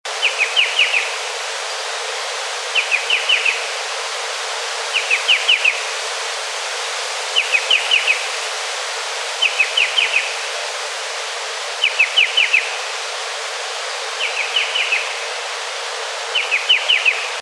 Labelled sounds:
Blyth's Shrike-babbler (Pteruthius aeralatus)
- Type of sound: song
- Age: adult
- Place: Sa Mu Pass, Hướng Phùng, Hướng Hóa, Quảng Trị, Vietnam
- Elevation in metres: 1000
- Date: 2023-03-09 08:00
- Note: Same as XC797896